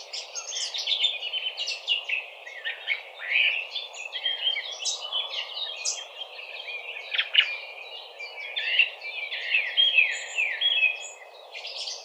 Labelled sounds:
Song Thrush (Turdus philomelos)
- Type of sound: song